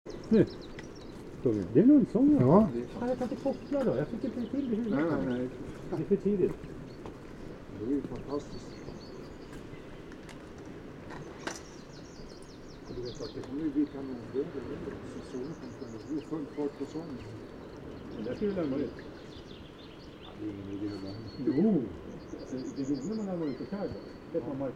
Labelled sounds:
Greenish Warbler (Phylloscopus trochiloides)
- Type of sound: song
- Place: Östhammar, Uppsala län, Sweden
- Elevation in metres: 0
- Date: 2016-05-17 07:45